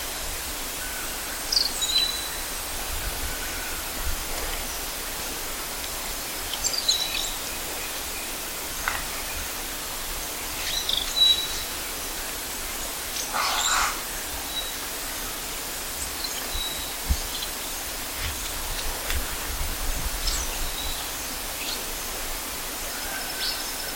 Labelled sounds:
Little Pied Flycatcher (Ficedula westermanni)
- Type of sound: call, song
- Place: Wetar Island, Indonesia
- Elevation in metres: 190
- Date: 2014-10-12 10:00